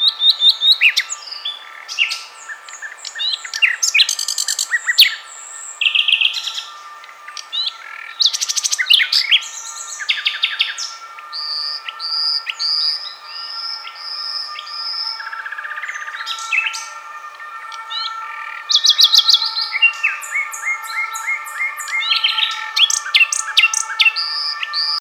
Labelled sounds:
Common Nightingale (Luscinia megarhynchos)
- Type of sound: song